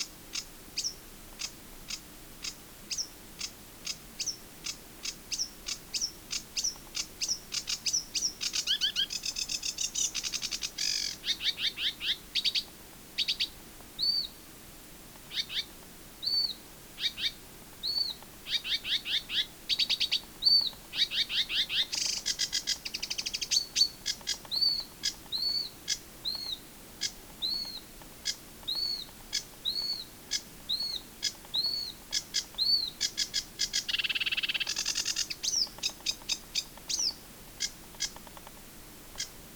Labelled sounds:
Sedge Warbler (Acrocephalus schoenobaenus)
- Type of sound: song